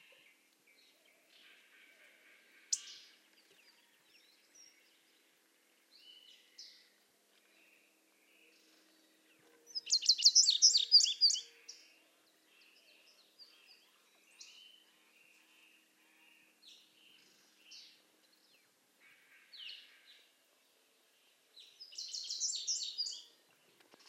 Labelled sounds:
Indigo Bunting (Passerina cyanea)